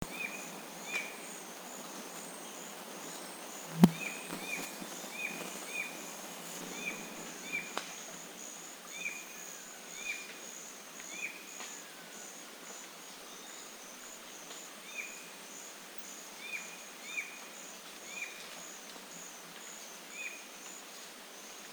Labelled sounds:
Hauxwell's Thrush (Turdus hauxwelli)
- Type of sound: call
- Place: Cujubim, Rondônia, Brazil
- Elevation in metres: 110
- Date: 2014-11-11 06:30
- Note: FCF1263 - Fonoteca Casa da Floresta